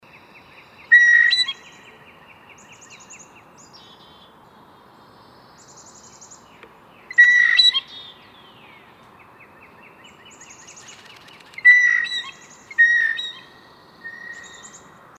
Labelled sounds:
Blue Jay (Cyanocitta cristata)
- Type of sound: song
- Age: adult
- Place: Brookline, Hillsborough County, New Hampshire, United States
- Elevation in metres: 70
- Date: 2021-04-13 12:30